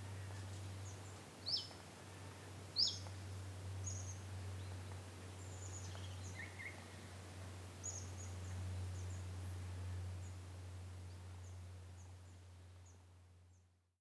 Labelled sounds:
Common Chiffchaff (Phylloscopus collybita)
- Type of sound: call